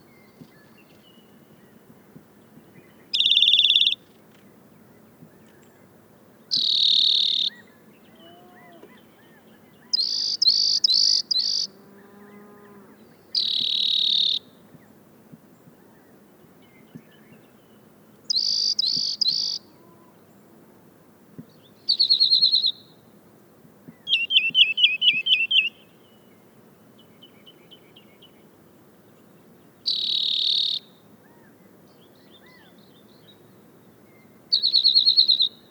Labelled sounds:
Rock Wren (Salpinctes obsoletus)
- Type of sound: song